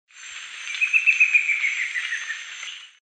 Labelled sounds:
Todd's Antwren (Herpsilochmus stictocephalus)
- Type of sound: song
- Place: Km 67 area, Bolivar, Venezuela
- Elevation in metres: 100
- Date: 2002-08-03 07:00
- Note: ID certainty 100%. (Archiv. tape 159 side A track 3 seq. A)